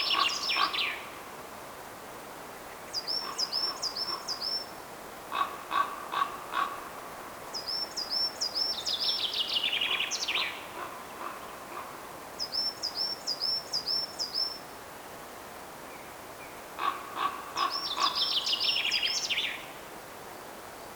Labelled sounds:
Northern Raven (Corvus corax)